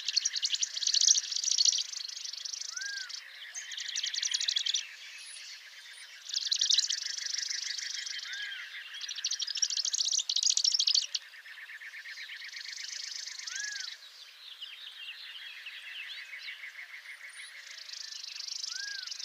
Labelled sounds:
Chipping Sparrow (Spizella passerina)
- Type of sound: song